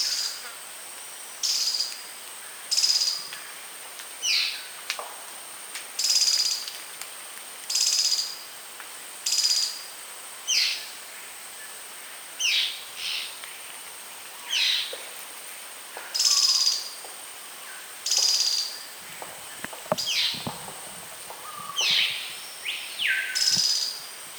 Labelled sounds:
Black-faced Antbird (Myrmoborus myotherinus)